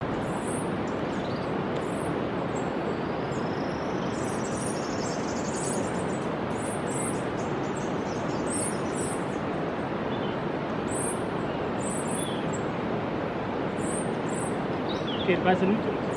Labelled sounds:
Orange-eared Tanager (Chlorochrysa calliparaea)
- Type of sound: song
- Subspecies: bourcieri
- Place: Via San Francisco - Mocoa, Putumayo, Colombia
- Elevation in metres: 2200
- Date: 2016-05-29 10:30